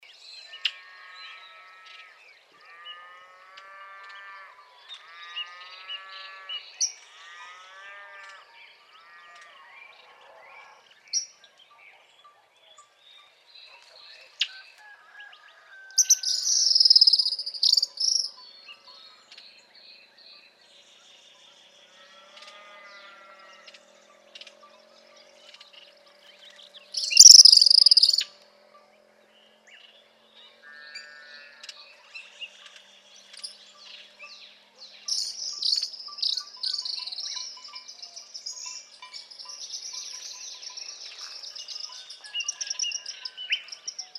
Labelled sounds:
Curve-billed Thrasher (Toxostoma curvirostre)
- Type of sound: call
- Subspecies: maculatum
- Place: Arroyo Uvalama, Álamos, Sonora, Mexico
- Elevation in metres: 400
- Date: 2018-05-10 06:19